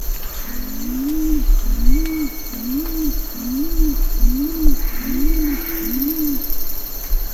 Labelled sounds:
Torresian Imperial Pigeon (Ducula spilorrhoa)
- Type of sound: call
- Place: Bagaman Island, Calvados Chain, Milne Bay Province, Papua New Guinea
- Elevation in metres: 15
- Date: 2009-11-05 06:40